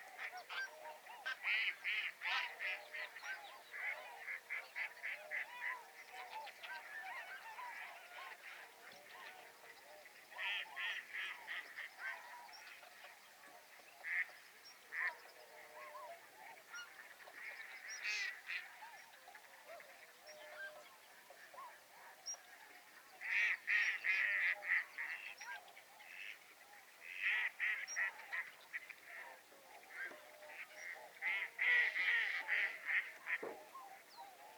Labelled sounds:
Mallard (Anas platyrhynchos)
- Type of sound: call